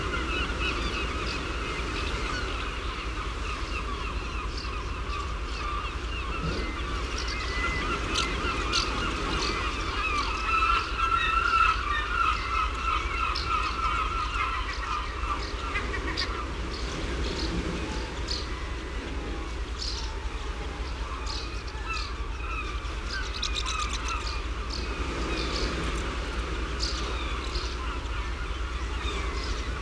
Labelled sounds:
Common House Martin (Delichon urbicum)
- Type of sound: alarm call, call, flight call, song
- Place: Staithes, Redcar and Cleveland, England, United Kingdom
- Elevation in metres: 10
- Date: 2003-08-03